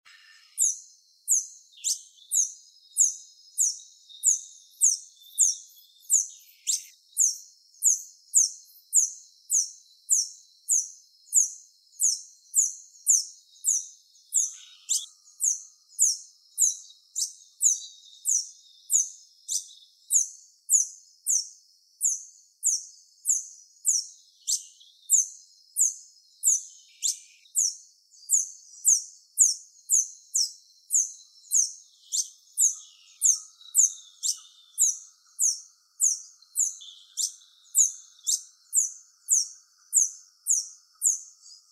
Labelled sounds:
Green-headed Tanager (Tangara seledon)
- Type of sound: song
- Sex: male
- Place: Rio Preto, Itanhaém, São Paulo, Brazil
- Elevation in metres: 20
- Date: 2016-12-18 05:00